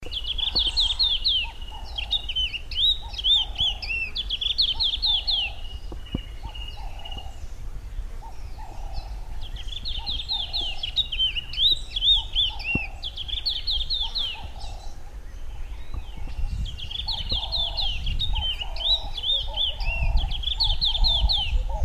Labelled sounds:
Red-capped Crombec (Sylvietta ruficapilla)
- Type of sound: song
- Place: Lazy J Ranch, Lusaka, Zambia
- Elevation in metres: 1300
- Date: 2016-05-01 09:00
- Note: Duet, presumably male - female -male